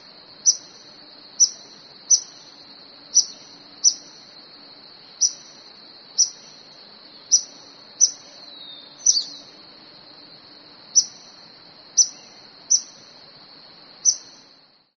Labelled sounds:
Black Phoebe (Sayornis nigricans)
- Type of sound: song